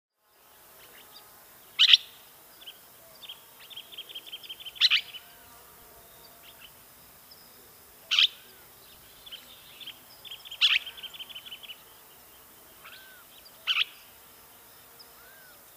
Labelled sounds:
California Thrasher (Toxostoma redivivum)
- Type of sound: call
- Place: Proctor Valley Rd, San Diego County, California, United States
- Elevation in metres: 170
- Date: 2020-06-30 06:42